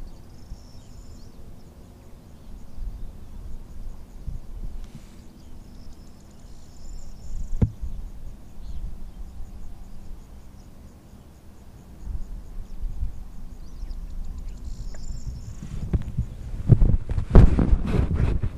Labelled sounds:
Corn Bunting (Emberiza calandra)
- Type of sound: song